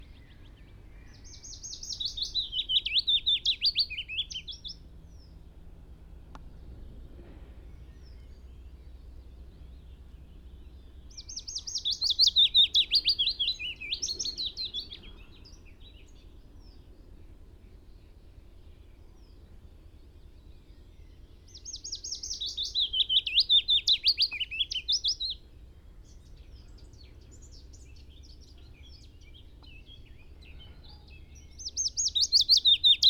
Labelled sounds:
Willow Warbler (Phylloscopus trochilus)
- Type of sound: song
- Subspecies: trochilus
- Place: Mendip District, (near Westhay), Somerset, England, United Kingdom
- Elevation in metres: 10
- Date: 2019-04-26 12:34